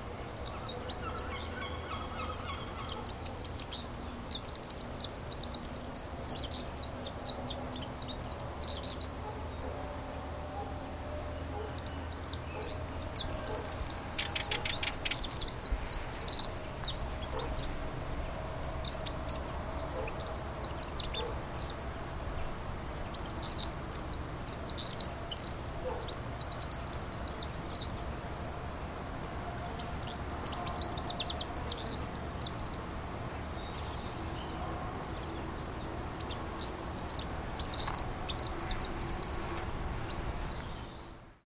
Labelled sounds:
Eurasian Wren (Troglodytes troglodytes)
- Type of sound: song